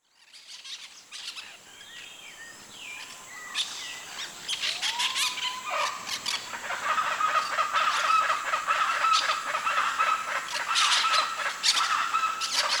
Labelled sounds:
Speckled Chachalaca (Ortalis guttata)
- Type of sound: song
- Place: Finca La Envidia, Vereda Puna Puna, Tame, Arauca, Colombia
- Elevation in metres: 305
- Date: 2015-04-02 09:20
- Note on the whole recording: ID accurancy: 75%. Habitat: Second growth forest border near to Rio Puna Puna. Distance to mic: 100 m. Tascam DR-100MKII, Sennheiser ME66. Reference: 150402_2271C